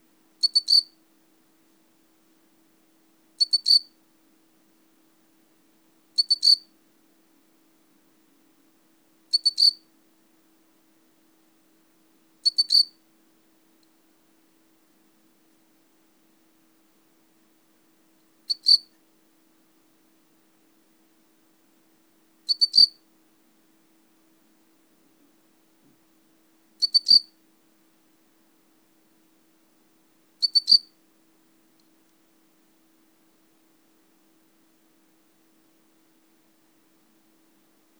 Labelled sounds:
Truljalia versicolor
- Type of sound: calling song